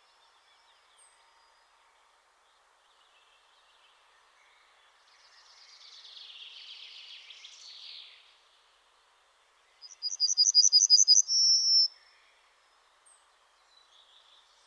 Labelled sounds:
Yellowhammer (Emberiza citrinella)
- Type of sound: song